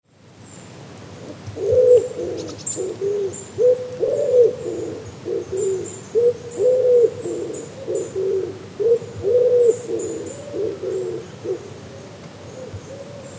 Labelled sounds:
Common Wood Pigeon (Columba palumbus)
- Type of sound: song
- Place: Netherlands De Kieviet, Wassenaar, ZH, Netherlands
- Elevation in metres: 1
- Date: 2011-07-31 06:35